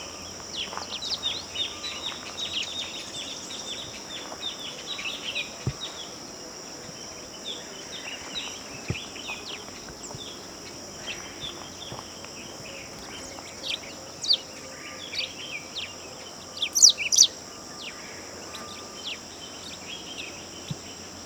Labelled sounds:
Papyrus Canary (Crithagra koliensis)
- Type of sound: call, song
- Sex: female, male
- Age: adult
- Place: West Kolwa (near Kisumu), Kisumu Central, Kisumu County, Kenya
- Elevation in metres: 1100
- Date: 2023-06-07 07:00